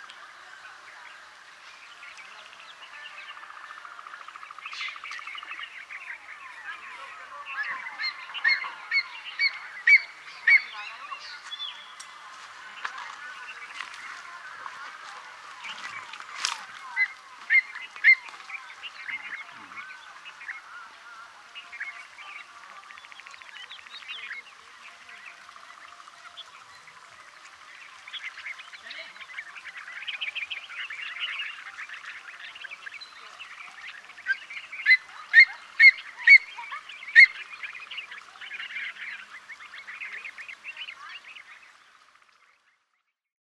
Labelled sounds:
Greater Spotted Eagle (Clanga clanga)
- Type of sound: call